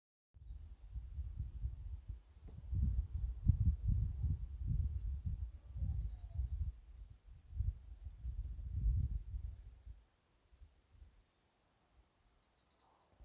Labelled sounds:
European Robin (Erithacus rubecula)
- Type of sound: call
- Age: adult
- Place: San Giovanni in Fiore, Provincia di Cosenza, Calabria, Italy
- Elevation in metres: 1000
- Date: 2020-10-20 11:55